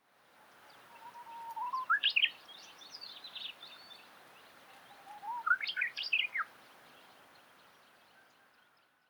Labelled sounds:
Manchurian Bush Warbler (Horornis canturians)
- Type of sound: song
- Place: Hat Kanxa, Vientiane Prefecture, Laos
- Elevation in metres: 170
- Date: 2021-02-13 08:30
- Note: Single bird singing in dense mimosa bushes near edge of lake; seen briefly in response to playback of its own song. May be slightly out of range here. Same bird as XC621203